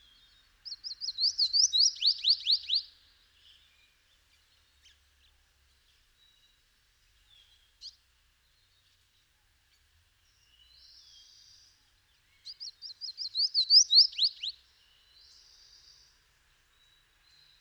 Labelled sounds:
Cinnamon-rumped Seedeater (Sporophila torqueola)
- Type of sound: song
- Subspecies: torqueola
- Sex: male
- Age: adult
- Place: MEX, Oax, oaxaca Jardin Botanico, Mexico
- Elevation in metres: 1600
- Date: 2020-07-26 10:00
- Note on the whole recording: wildtronics mono amplified TAscam Dr05 normalized -10db and aufilter